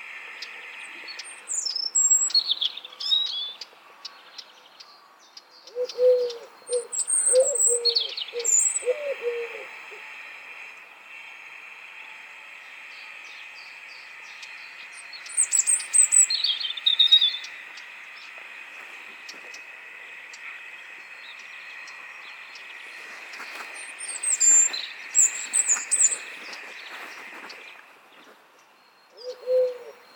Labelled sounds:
Eurasian Collared Dove (Streptopelia decaocto)
- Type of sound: call